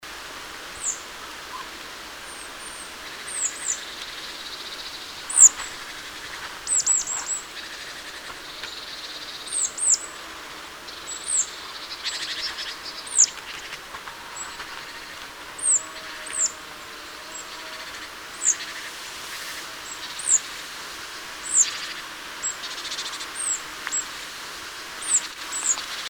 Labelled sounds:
Marsh Tit (Poecile palustris)
- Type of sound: Aggression
- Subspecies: palustris
- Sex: male
- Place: Warszawa (near Warsaw), Warszawa, Masovian Voivodeship, Poland
- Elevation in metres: 80
- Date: 2013-03-26 14:00
- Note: Aggression to intruding male